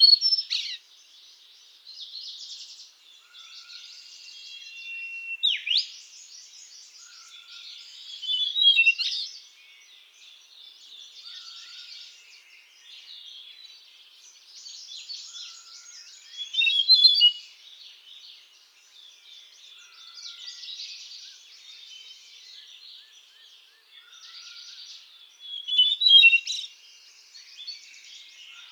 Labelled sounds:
White-tailed Robin (Myiomela leucura)
- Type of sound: song